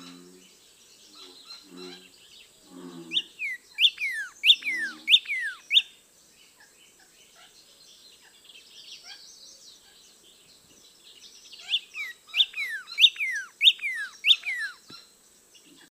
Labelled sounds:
Northern Cardinal (Cardinalis cardinalis)
- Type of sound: song